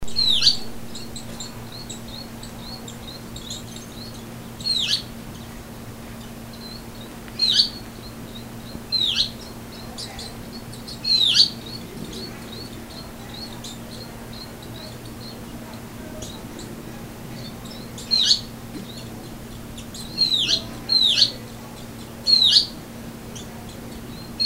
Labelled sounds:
Barn Swallow (Hirundo rustica)
- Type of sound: call
- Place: Big South Fork Information Center, Tennessee, United States
- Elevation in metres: 600
- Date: 2011-06-08